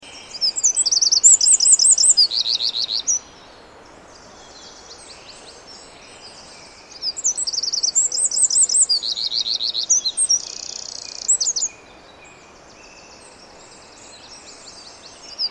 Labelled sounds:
Eurasian Wren (Troglodytes troglodytes)
- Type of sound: song
- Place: Sisalde, Ames, A Coruña, Galicia, Spain
- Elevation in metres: 30
- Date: 2021-02-27 10:30